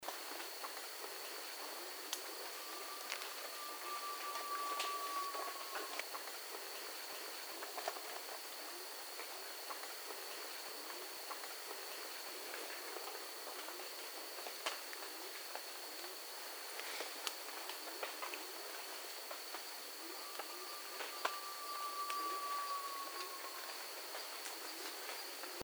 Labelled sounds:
Philippine Megapode (Megapodius cumingii)
- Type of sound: song
- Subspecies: gilbertii
- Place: Gunung Ambang, Sulawesi, Indonesia
- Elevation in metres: 1300
- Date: 2014-08-18 05:28